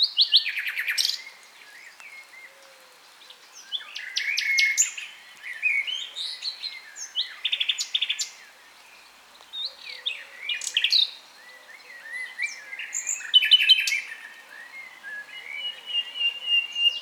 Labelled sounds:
Common Nightingale (Luscinia megarhynchos)
- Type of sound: song